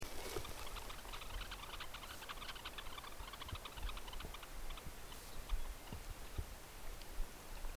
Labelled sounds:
Red-necked Phalarope (Phalaropus lobatus)
- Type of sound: call
- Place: Ammarnas, Swedish Lapland, Sweden
- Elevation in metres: 849
- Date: 2009-06-17 20:45